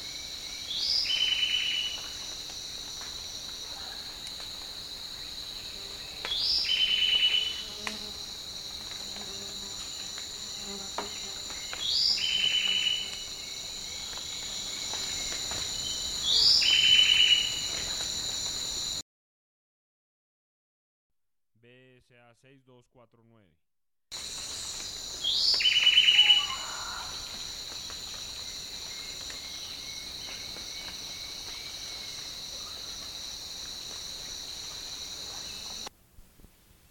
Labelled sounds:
White-breasted Wood Wren (Henicorhina leucosticta)
- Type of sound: song